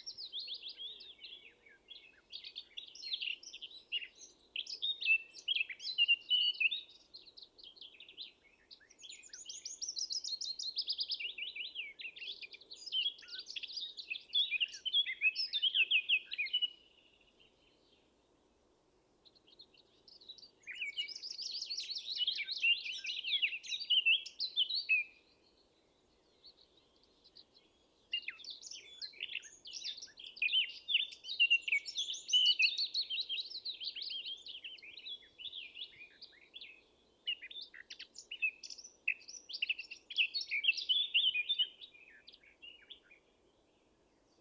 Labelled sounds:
Eurasian Blackcap (Sylvia atricapilla)
- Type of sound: song